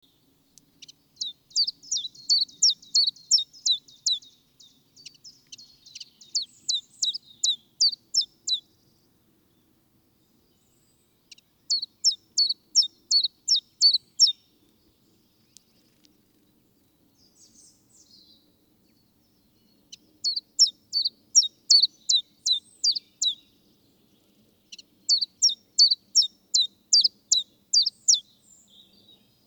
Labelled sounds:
Common Chiffchaff (Phylloscopus collybita)
- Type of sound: song
- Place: Forêt Domaniale d'Ermenonville (near Fontaine-Chaalis), Oise, Picardy, France
- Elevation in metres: 80
- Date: 1993-04-11 11:30